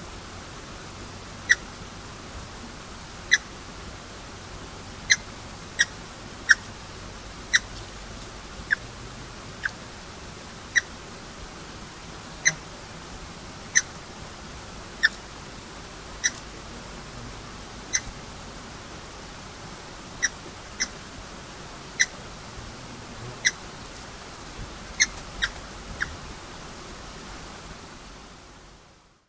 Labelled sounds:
Grey-headed Woodpecker (Picus canus)
- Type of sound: call